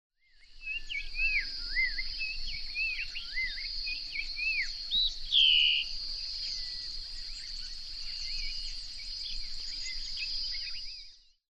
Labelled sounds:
Rufous-rumped Lark (Pinarocorys erythropygia)